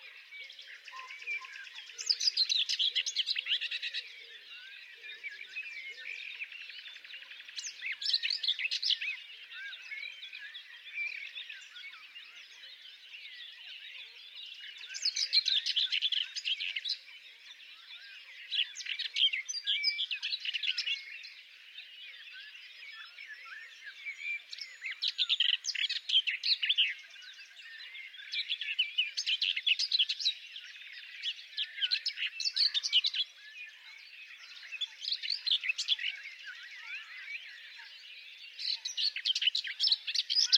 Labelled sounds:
Common Whitethroat (Curruca communis)
- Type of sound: song